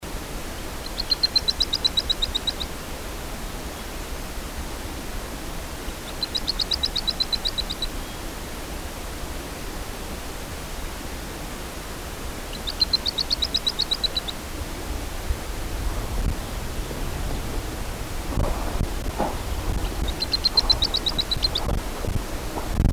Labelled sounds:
Scale-throated Earthcreeper (Upucerthia dumetaria)
- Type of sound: flight call, song
- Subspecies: hypoleuca
- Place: La Rioja: near Tres Piedras, Serranías del Famatina, Argentina
- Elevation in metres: 3140
- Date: 2019-11-03 08:40
- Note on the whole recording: singing from bushtop while raising one wing; flight call at very end. Possibly the same individual recorded earlier same morning